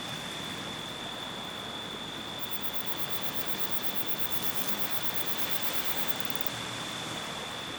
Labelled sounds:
Platycleis affinis
- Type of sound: calling song
- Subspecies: affinis
- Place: Arrondissement d'Ajaccio (near Serra-di-Ferro), Corse-du-Sud, Corsica, France
- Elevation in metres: 0
- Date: 2022-07-01 21:00